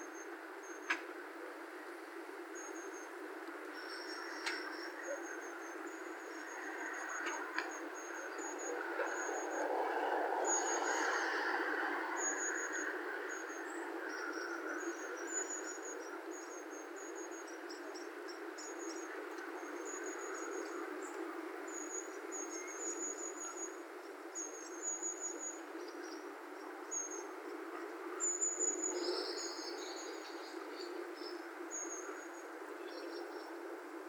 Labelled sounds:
Long-tailed Tit (Aegithalos caudatus)